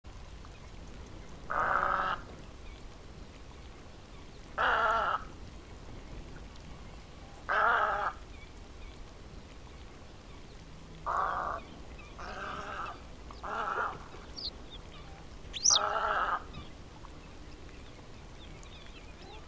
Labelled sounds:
Little Egret (Egretta garzetta)
- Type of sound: call
- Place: salinas de bonanza, sanlúcar de barrameda, cádiz, andalucía, Spain
- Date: 2016-06-18